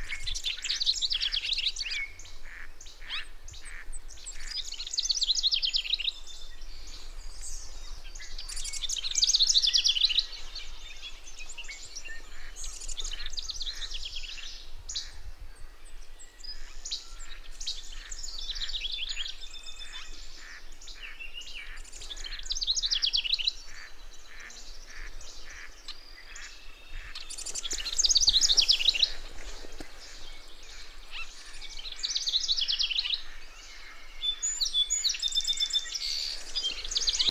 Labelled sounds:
Bobolink (Dolichonyx oryzivorus)
- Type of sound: song